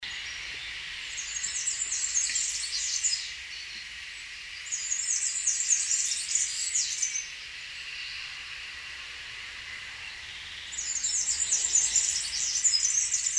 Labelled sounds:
European Serin (Serinus serinus)
- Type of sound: song
- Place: Mammendorf, Oberbayern, Bayern, Germany
- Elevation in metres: 550
- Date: 2017-06-24 09:00